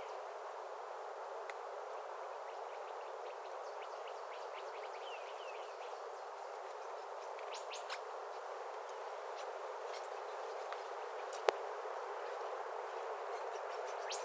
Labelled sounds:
Tit-like Dacnis (Xenodacnis parina)